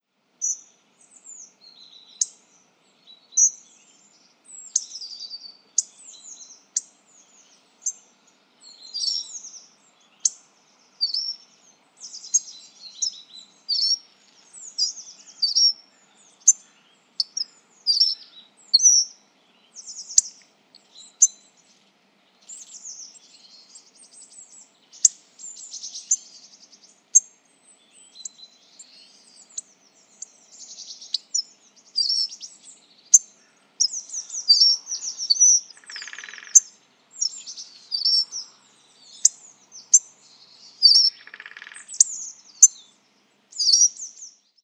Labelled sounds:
Hawfinch (Coccothraustes coccothraustes)
- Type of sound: call, song
- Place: Baggböle, Umeå, Västerbottens län, Sweden
- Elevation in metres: 10
- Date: 2022-02-25 08:00